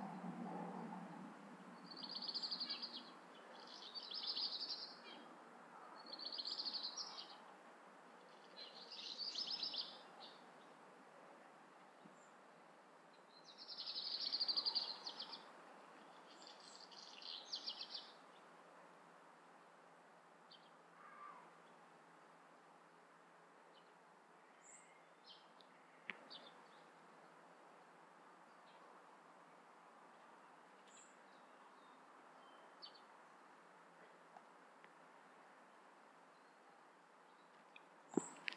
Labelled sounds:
Black Redstart (Phoenicurus ochruros)
- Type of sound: song